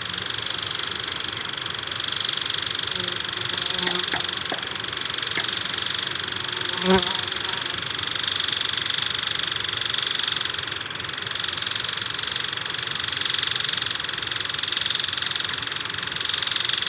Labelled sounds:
Loja Tapaculo (Scytalopus androstictus)
- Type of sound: song